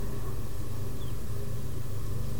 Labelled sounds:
Snow Bunting (Plectrophenax nivalis)
- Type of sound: flight call, nocturnal flight call
- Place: Great Britain (near Hunmanby), North Yorkshire, England, United Kingdom
- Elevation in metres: 60
- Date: 2020-10-22 23:00